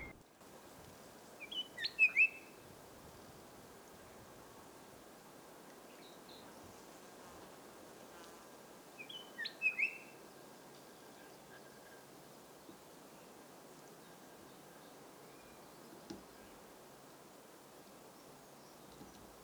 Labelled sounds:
Scott's Oriole (Icterus parisorum)
- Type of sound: song
- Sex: male
- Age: adult
- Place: Bonita Canyon, Chiricahua NM, Arizona, United States
- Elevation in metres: 1600
- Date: 1994-06-06 09:00